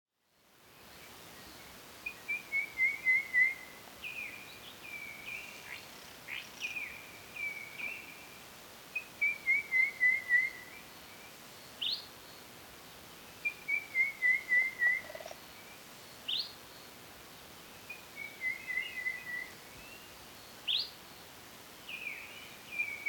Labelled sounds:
Olive Bushshrike (Chlorophoneus olivaceus)
- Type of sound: song
- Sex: male
- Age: adult
- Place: H40, Mbona Private Nature Reserve, Karkloof, uMgungundlovu District Municipality, KwaZulu-Natal, South Africa
- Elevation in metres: 1400
- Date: 1991-10-19 08:00
- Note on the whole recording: A bird singing (one, and then later, a second, of a variety of song phrases) from trees at edge of indigenous mistbelt forest; same individual as XC779400, XC779405, XC779417. Original analogue recording digitized. Minimal high pass filtering applied; normalized to -18dB